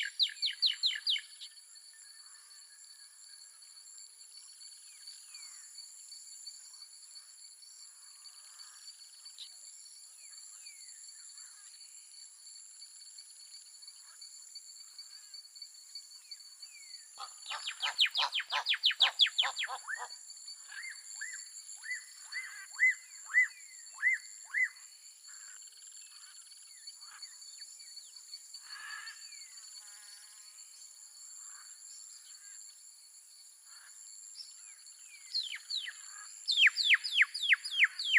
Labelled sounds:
Black-capped Donacobius (Donacobius atricapilla)